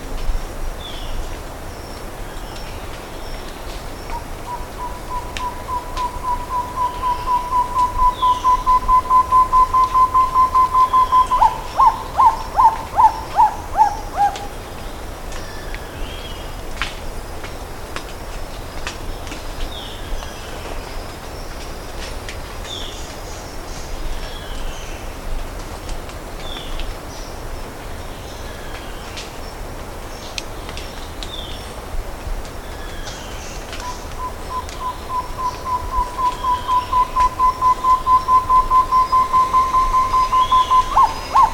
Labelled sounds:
Short-tailed Antthrush (Chamaeza campanisona)